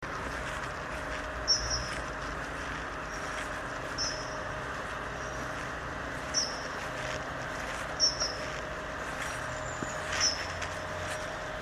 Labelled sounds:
Common Kingfisher (Alcedo atthis)
- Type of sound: call
- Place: Genneper Parken, Eindhoven, Noord-Brabant, Netherlands
- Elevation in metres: 20
- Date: 2018-09-13 09:24